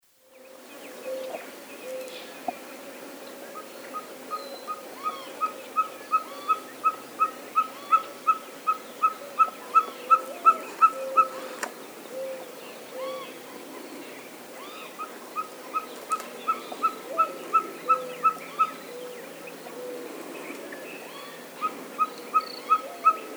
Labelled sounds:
Ferruginous Pygmy Owl (Glaucidium brasilianum)
- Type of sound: song
- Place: Edinburg, Hidalgo, Texas, United States
- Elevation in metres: 20
- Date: 2017-04-27 08:00
- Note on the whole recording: Song from a bird attracted by whistled imitation. About 2-4m up in Prosopis-dominated woodland